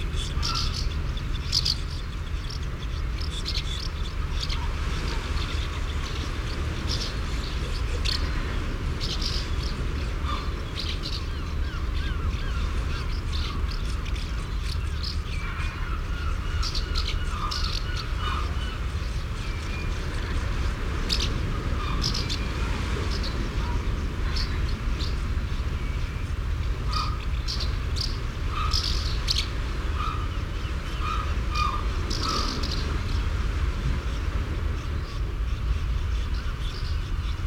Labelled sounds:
Common House Martin (Delichon urbicum)